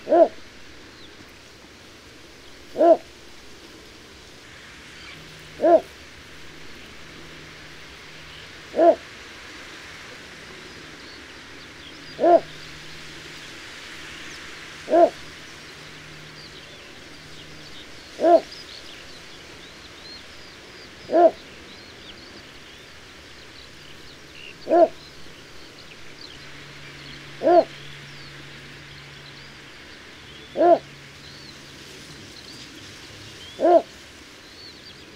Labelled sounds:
Little Bittern (Ixobrychus minutus)
- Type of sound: song